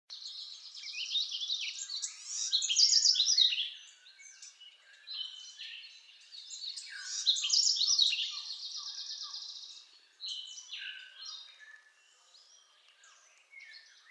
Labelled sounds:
House Wren (Troglodytes aedon)
- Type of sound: song
- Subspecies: cahooni
- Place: Reserva de la Chara Pinta (Tufted Jay Preserve), Sinaloa, Mexico
- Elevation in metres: 2100
- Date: 2019-04-21 07:07
- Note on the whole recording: interval altered at 1:45 and 2:24; not seen; seemed to be singing from 5-7 m up in open woodland; best after 2:53 and 4:55; interval shortened again at 3:45 and 5:51